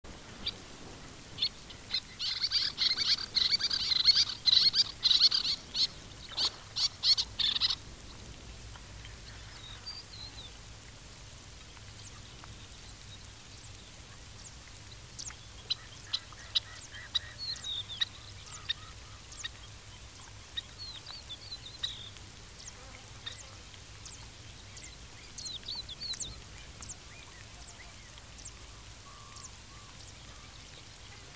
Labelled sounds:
Little Tern (Sternula albifrons)
- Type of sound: flight call
- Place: salinas de bonanza, sanlúcar de barrameda, cádiz, andalucía, Spain
- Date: 2016-06-18